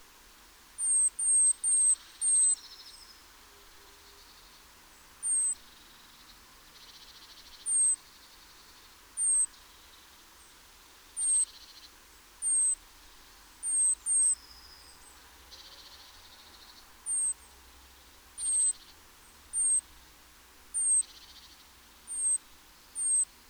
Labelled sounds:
Great Tit (Parus major)